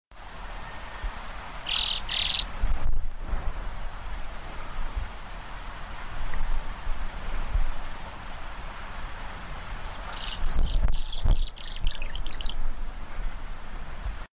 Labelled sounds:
Chilean Swallow (Tachycineta leucopyga)
- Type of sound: call?
- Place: Lolita, Dpto Presidente Hayes, Paraguay
- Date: 2007-10-05 11:00
- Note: score for first vocalization. second uploaded as separate cut